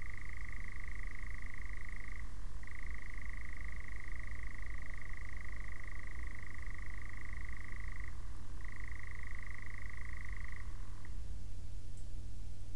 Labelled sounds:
European Nightjar (Caprimulgus europaeus)
- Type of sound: song